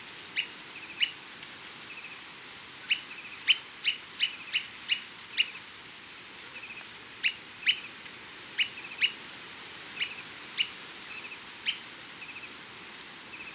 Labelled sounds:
Olivaceous Woodcreeper (Sittasomus griseicapillus)
- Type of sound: call